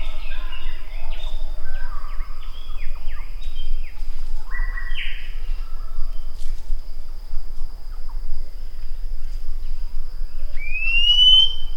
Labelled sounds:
Northern Scrub Robin (Drymodes superciliaris)